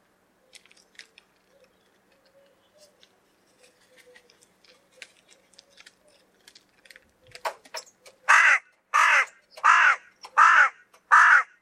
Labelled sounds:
Hooded Crow (Corvus cornix)